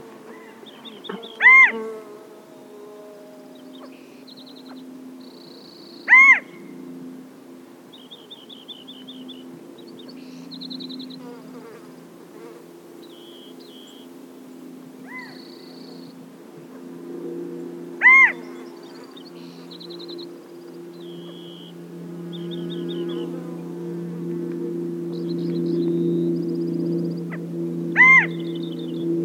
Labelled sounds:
California Quail (Callipepla californica)
- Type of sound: call
- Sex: male
- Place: Bob's Gap, Los Angeles County, California, United States
- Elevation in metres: 1200
- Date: 2020-04-26 09:23
- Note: Recorded in Joshua tree-juniper woodland at a range of about 15 meters while the bird was perched atop a juniper. Equipment: Sony PCM-M10 recorder, Sennheiser ME62 microphone, and a Telinga 22 inch parabola hand-held